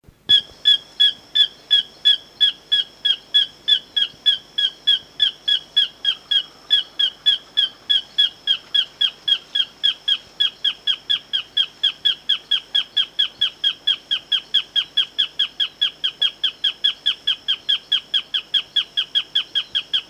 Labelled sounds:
Madagascar Flufftail (Sarothrura insularis)
- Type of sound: song
- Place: ca 4.5 km NNE of Perinet, Toamasina Prov., Madagascar
- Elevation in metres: 950
- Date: 2001-11-18